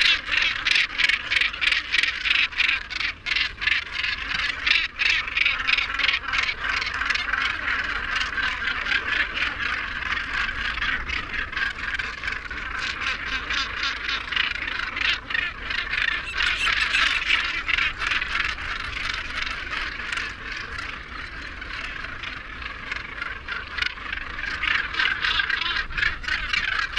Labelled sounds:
Northern Gannet (Morus bassanus)